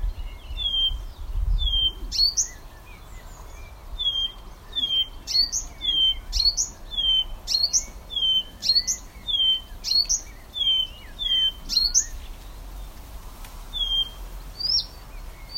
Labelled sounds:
Blyth's Reed Warbler (Acrocephalus dumetorum)
- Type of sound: song